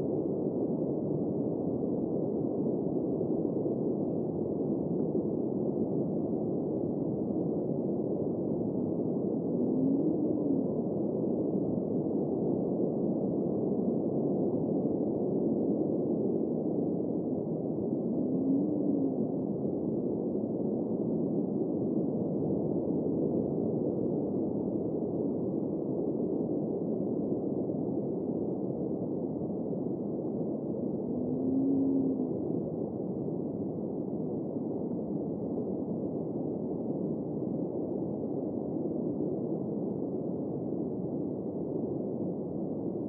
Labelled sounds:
Pacific Imperial Pigeon (Ducula pacifica)
- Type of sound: call